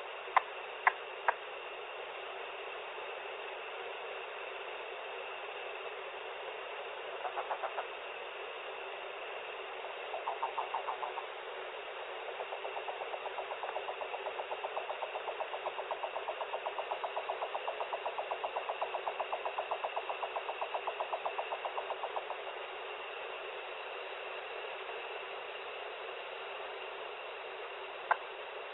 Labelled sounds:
Red-necked Nightjar (Caprimulgus ruficollis)
- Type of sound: call, song
- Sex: female, male
- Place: dehesa tornero, coria del río, sevilla, andalucía, Spain
- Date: 2015-06-24